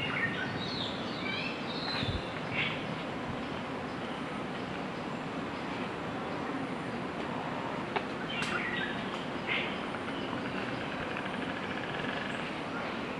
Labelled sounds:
Pemba Green Pigeon (Treron pembaensis)
- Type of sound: call